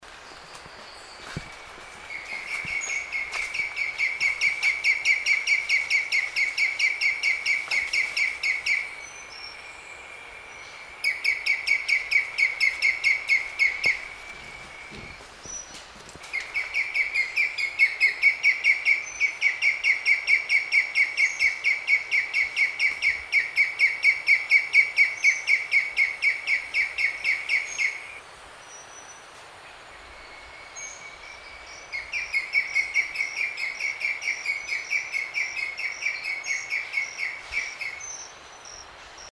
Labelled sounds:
Madagascar Wood Rail (Mentocrex kioloides)
- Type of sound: call
- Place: Chez Arol, Masoala NP, Madagascar
- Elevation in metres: 200
- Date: 2013-12-07 10:30